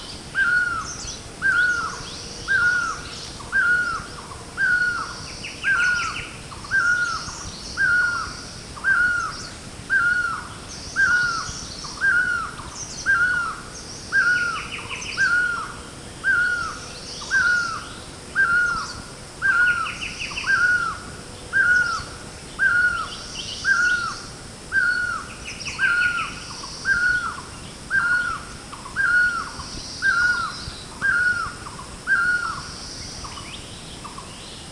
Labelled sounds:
Great Barbet (Psilopogon virens)
- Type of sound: song
- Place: Doi Suthep National Park, Thailand
- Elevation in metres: 1100
- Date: 1983-02-12 15:20
- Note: two birds in dry open forest on steep slope